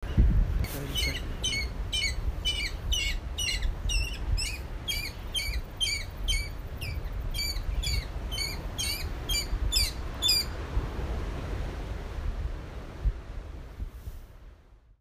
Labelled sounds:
Lord Howe Woodhen (Hypotaenidia sylvestris)
- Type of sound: alarm call
- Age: adult
- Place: LHI21--Little Island--forest at south end, Lord Howe Island, New South Wales, Australia
- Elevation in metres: 10
- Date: 2017-10-16 16:30
- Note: A group of four adults foraging on the forest floor. Constantly kept calling while on the move